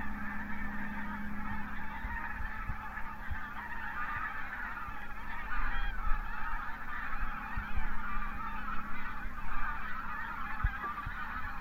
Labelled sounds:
Tundra Bean Goose (Anser serrirostris)